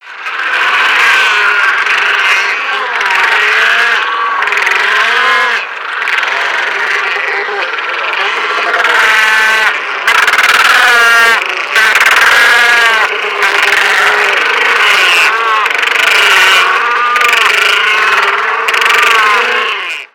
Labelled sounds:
Royal Penguin (Eudyptes schlegeli)
- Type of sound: call
- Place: Sandy Bay, Macquarie Island, Australia
- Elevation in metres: 30
- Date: 2017-11-19 12:33
- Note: Recording equipment: Marantz PMD-661 mkIII / Sennheiser ME 67 Recording modified with Audacity 2.2.0: - normalized (-1.0 dB) - high pass filter (400 Hz / rolloff 36 dB) - fade in /fade out